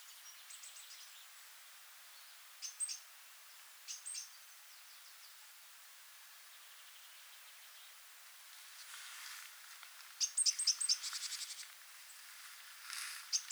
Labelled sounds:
Great Tit (Parus major)
- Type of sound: call